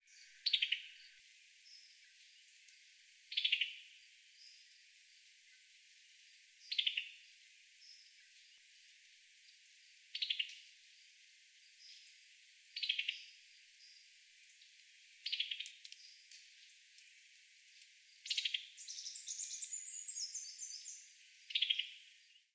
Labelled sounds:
Summer Tanager (Piranga rubra)
- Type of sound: call
- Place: Sewanee, Franklin County, Tennessee, United States
- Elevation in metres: 580
- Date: 2007-05-12 19:27
- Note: bird not seen; after playback; some intervals shortened